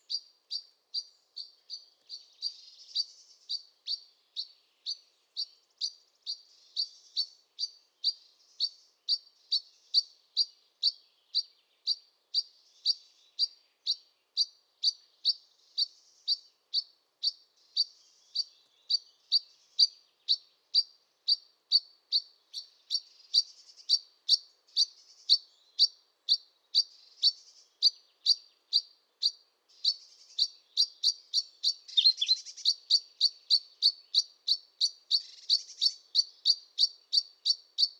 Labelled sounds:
European Pied Flycatcher (Ficedula hypoleuca)